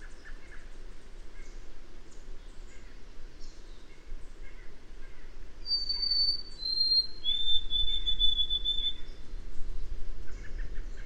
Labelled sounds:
White-throated Sparrow (Zonotrichia albicollis)